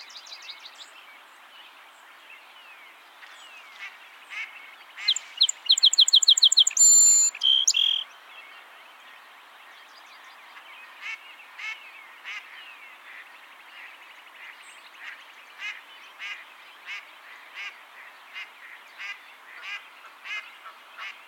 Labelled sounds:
Song Sparrow (Melospiza melodia)
- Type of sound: song